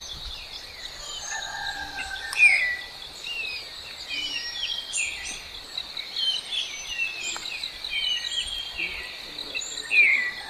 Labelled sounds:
Philippine Bulbul (Hypsipetes philippinus)
- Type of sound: call
- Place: Mount Kitanglad, Mindanao, Philippines
- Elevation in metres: 2500
- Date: 2015-01-20 07:00